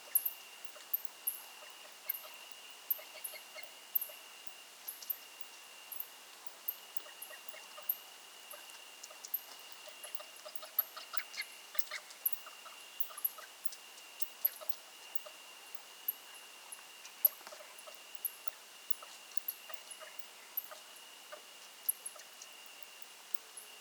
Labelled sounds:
Griffon Vulture (Gyps fulvus)
- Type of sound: call